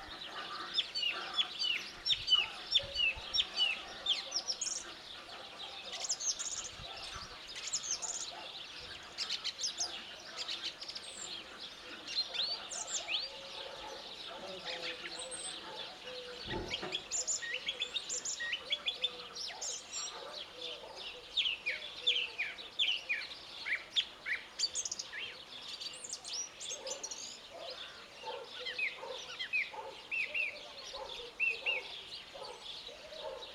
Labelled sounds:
Song Thrush (Turdus philomelos)
- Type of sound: song